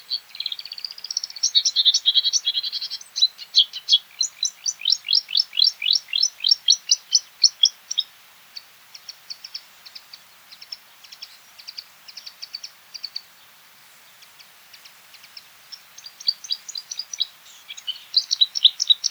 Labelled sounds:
Marsh Warbler (Acrocephalus palustris)
- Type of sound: song